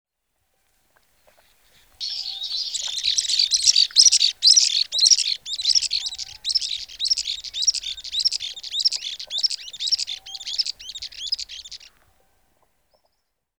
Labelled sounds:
Drab Water Tyrant (Ochthornis littoralis)
- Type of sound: call, duet, song
- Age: adult
- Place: Cantá, Roraima, Brazil
- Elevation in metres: 80
- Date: 2022-01-12 08:19